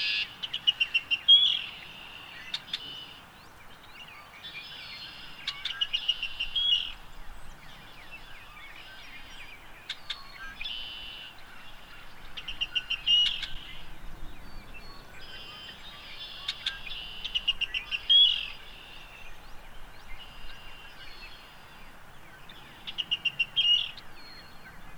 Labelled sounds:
Virginia Rail (Rallus limicola)
- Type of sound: call